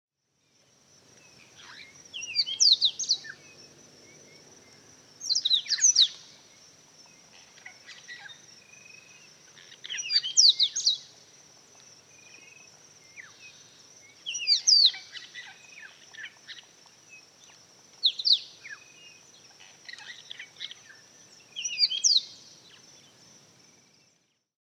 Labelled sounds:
Yellow-fronted Canary (Crithagra mozambica)
- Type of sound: song
- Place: Manyeleti Game Reserve, South Africa
- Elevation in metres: 360
- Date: 2023-08-30 08:30